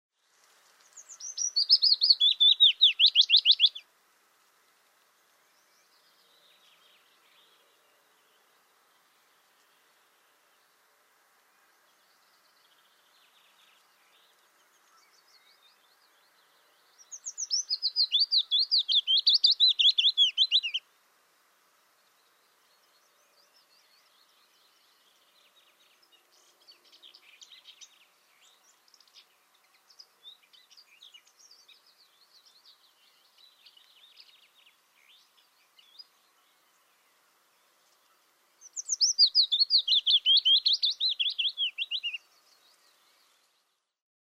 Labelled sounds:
Willow Warbler (Phylloscopus trochilus)
- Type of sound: song
- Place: Groot Schietveld, Brecht, Antwerpen, Belgium
- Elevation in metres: 20
- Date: 2018-05-20 08:10